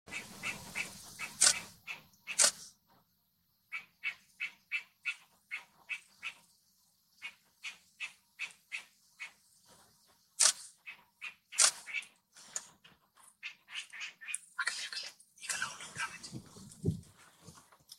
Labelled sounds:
Laggar Falcon (Falco jugger)
- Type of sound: call
- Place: Blackbuck National Park (near Velavadar), Bhavnagar, Gujarat, India
- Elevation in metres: 10
- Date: 2018-11-04 10:44
- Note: Laggar Falcon and two Rock Eagle Owl perched on same Babool tree(Acacia Arabica Willd) in middle of the grassland. Laggar Falcon approach- may be trying to scare these owls while made this particular call and flew away